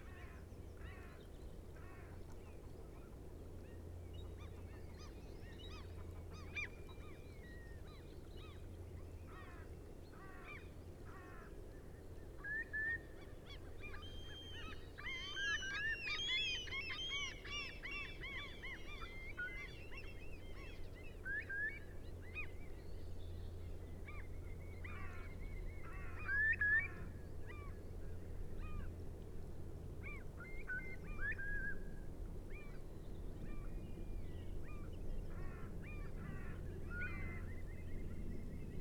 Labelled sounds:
Eurasian Curlew (Numenius arquata)